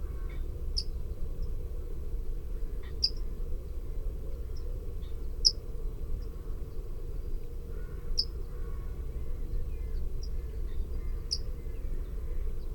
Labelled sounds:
Corn Bunting (Emberiza calandra)
- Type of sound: call